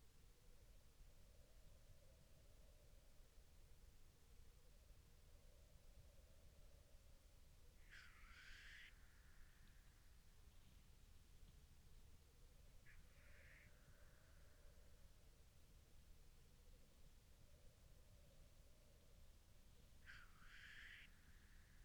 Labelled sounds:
Black Grouse (Lyrurus tetrix)